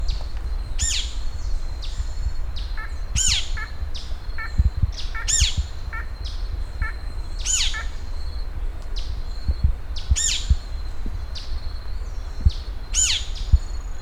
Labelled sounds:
Black-throated Grosbeak (Saltator fuliginosus)
- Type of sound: call
- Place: Antônio Dias, Minas Gerais, Brazil
- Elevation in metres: 400
- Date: 2016-07-30 10:00